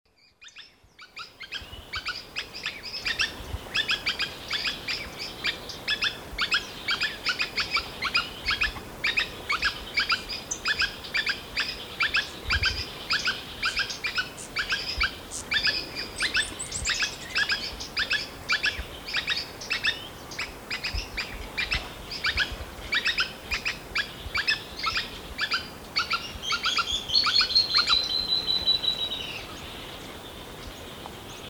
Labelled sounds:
Line-cheeked Spinetail (Cranioleuca antisiensis)
- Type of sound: call
- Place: Bosque Cachil, Peru
- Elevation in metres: 2500
- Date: 2010-07-20 07:19
- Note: natural vocalization. recorded in semi-humid scrub